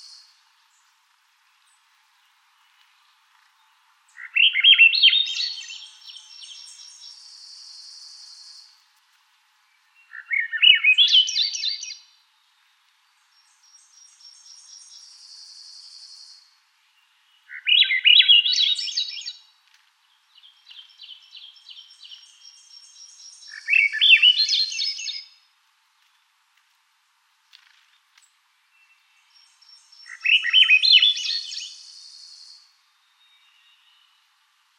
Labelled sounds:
Swainson's Thrush (Catharus ustulatus)
- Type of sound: song